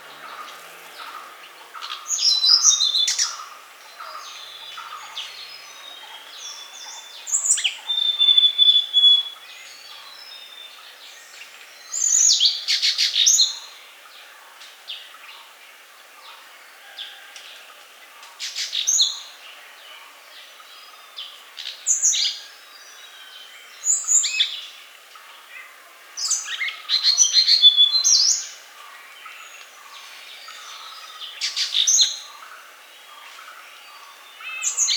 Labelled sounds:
Blue-throated Blue Flycatcher (Cyornis rubeculoides)
- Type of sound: song